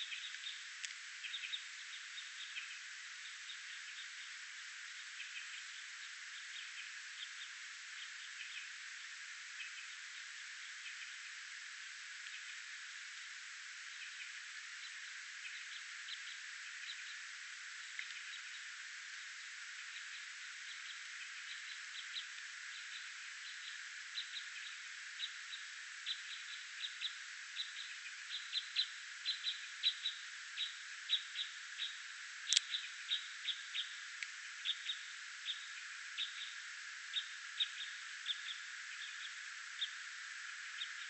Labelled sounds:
Red Crossbill (Loxia curvirostra)
- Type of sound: flight call